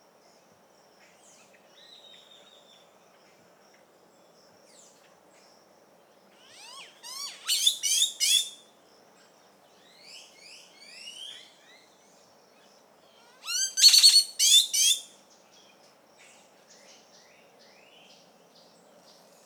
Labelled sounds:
Great-tailed Grackle (Quiscalus mexicanus)
- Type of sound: song